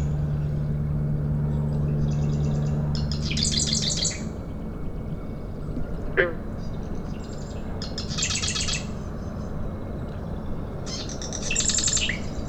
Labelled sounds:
Marsh Wren (Cistothorus palustris)
- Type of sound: song